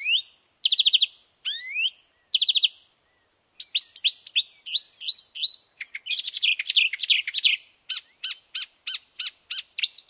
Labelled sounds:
Marsh Warbler (Acrocephalus palustris)